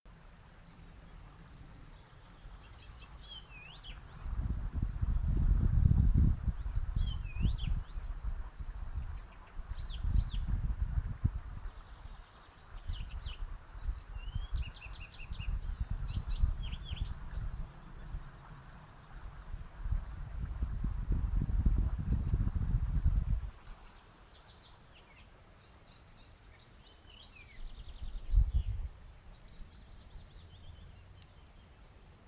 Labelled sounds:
Icterine Warbler (Hippolais icterina)
- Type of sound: song
- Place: Ausdalstølen, Kvinesdal, Vest-Agder, Norway
- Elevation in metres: 440
- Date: 2017-06-14 11:54